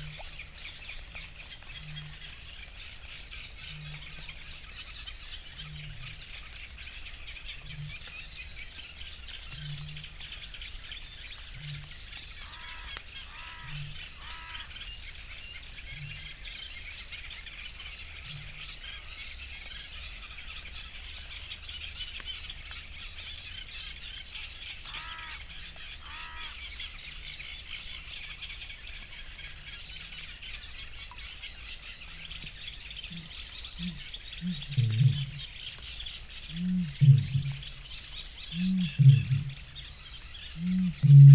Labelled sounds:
Eurasian Bittern (Botaurus stellaris)
- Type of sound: song